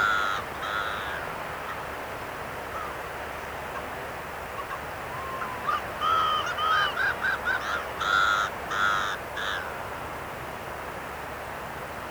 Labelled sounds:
Slender-billed Gull (Chroicocephalus genei)